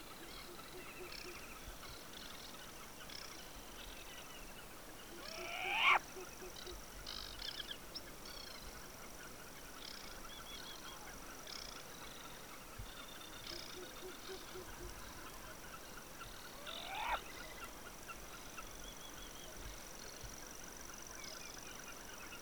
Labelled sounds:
Short-eared Owl (Asio flammeus)
- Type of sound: call, flight call, song
- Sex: male
- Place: Ławki Swamp, Biebrza National Park, Podlaskie Voivodeship, Poland
- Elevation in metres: 100
- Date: 2015-05-24 21:30